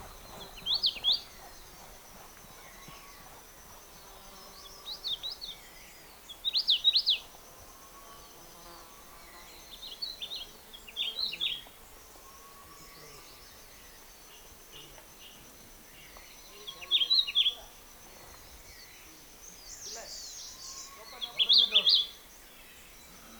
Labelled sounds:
Whistler's Warbler (Phylloscopus whistleri)
- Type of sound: song
- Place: Eaglenest Pass, India
- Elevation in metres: 2780
- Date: 2015-04-15 06:30